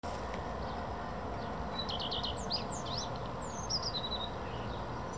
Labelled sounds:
Common Redstart (Phoenicurus phoenicurus)
- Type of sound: song
- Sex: male
- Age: adult
- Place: Chalon-sur-Saône, Saône-et-Loire, Bourgogne-Franche-Comté, France
- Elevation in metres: 180
- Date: 2020-04-07 07:30